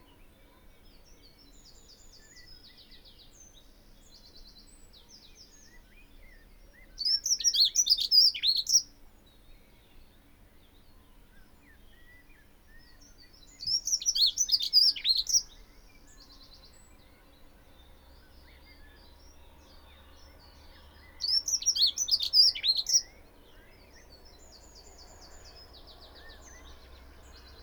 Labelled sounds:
Dunnock (Prunella modularis)
- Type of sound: song